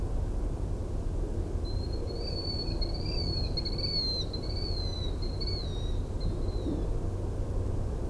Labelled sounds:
Killdeer (Charadrius vociferus)
- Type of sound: nocturnal flight call, song
- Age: adult
- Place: Township Of Cavan Monaghan (near Millbrook), Peterborough County, Ontario, Canada
- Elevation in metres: 260
- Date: 2022-03-21 03:00
- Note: Millbrook NFC station, "kill-deer" (unusual as NFC, assumed to be a migrating bird)